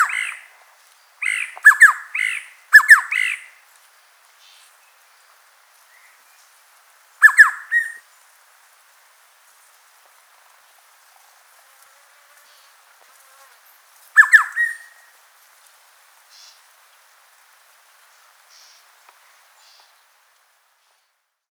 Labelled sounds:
Rusty-cheeked Scimitar Babbler (Erythrogenys erythrogenys)
- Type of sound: subsong
- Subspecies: celata
- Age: adult
- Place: Doi Pha Hom Pok National Park (near Pong Nam Ron), Fang District, Chiang Mai, Thailand
- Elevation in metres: 1600
- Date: 2021-12-24 11:00